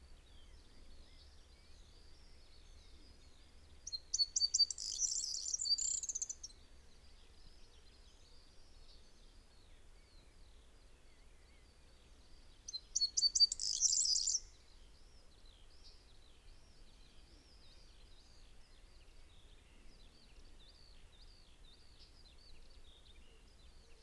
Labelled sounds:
Corn Bunting (Emberiza calandra)
- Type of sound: song